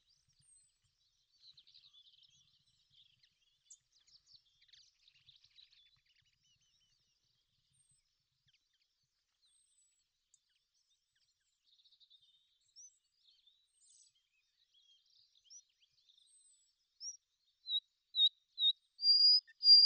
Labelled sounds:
Bluethroat (Luscinia svecica)
- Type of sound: song